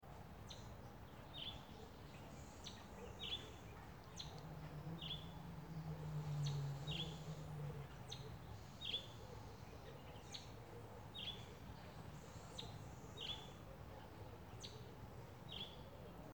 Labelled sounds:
Cape Sparrow (Passer melanurus)
- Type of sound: call
- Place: East Rand (near Kempton Park), East Rand, Gauteng, South Africa
- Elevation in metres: 1700
- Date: 2018-11-02 17:00